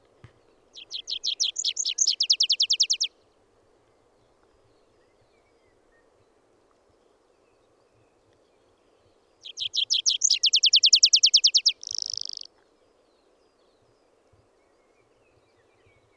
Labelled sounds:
Tree Pipit (Anthus trivialis)
- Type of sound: song
- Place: Comuna Racoș, Județul Brașov, Romania
- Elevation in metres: 750
- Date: 2015-04-27 7:16